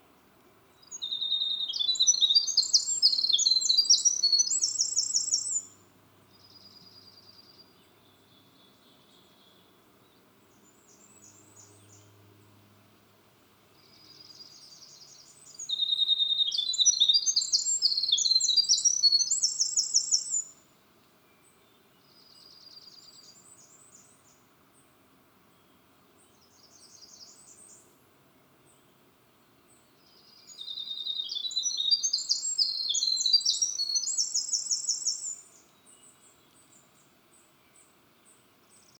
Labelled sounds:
Winter Wren (Troglodytes hiemalis)
- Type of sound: song